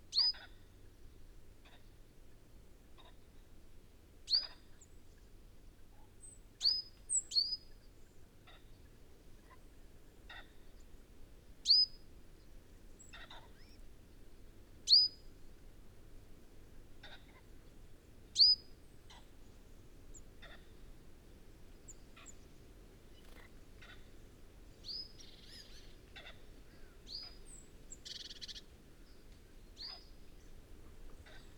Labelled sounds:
Great Tit (Parus major)
- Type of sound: call